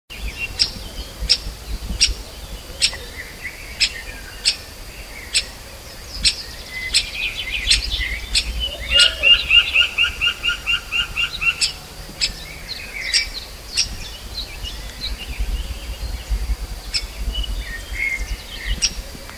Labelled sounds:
Great Spotted Woodpecker (Dendrocopos major)
- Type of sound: call
- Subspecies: pinetorum
- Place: Borovata gora, Strelcha, Pazardzhik Province, Bulgaria
- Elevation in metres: 480
- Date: 2015-05-23 18:51